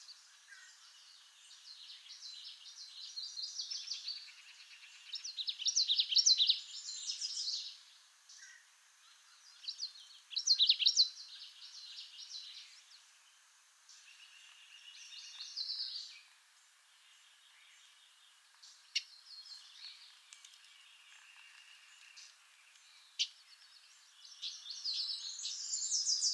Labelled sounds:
Common Yellowthroat (Geothlypis trichas)
- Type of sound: song